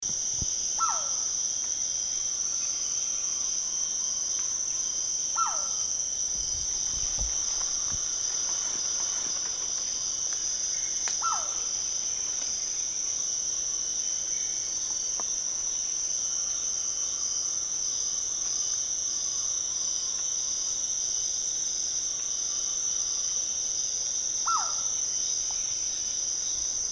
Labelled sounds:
Malayan Banded Pitta (Hydrornis irena)
- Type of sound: song
- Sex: male
- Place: Pahang; Deerland, Malaysia
- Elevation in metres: 35
- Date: 2009-11-14 10:00